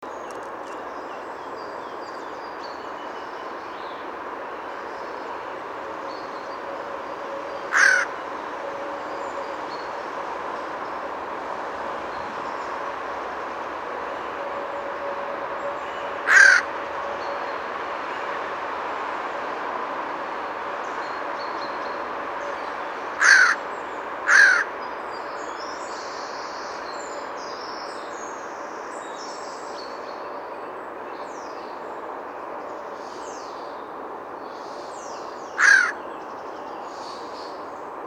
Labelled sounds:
Eurasian Jay (Garrulus glandarius)
- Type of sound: imitation Corvus corone
- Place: Bois de Vincennes, Paris, Île-de-France, France
- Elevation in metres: 60
- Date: 2020-02-15 09:00